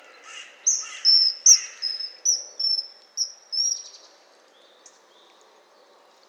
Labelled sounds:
Common Kingfisher (Alcedo atthis)
- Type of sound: call
- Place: Herblay, Val-d'Oise, Île-de-France, France
- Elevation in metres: 20
- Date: 2021-12-19 09:00